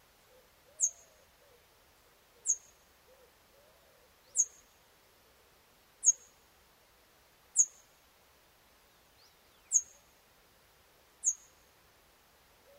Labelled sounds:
Cirl Bunting (Emberiza cirlus)